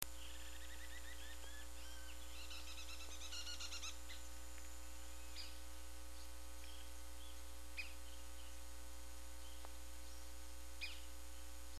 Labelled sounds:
Narrow-billed Woodcreeper (Lepidocolaptes angustirostris)
- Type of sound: call, song
- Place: Fazenda Siri, Floresta, Pernambuco, Brazil
- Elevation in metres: 400
- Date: 2010-05-02 16:20
- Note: Arboreal caatinga with caraibeira trees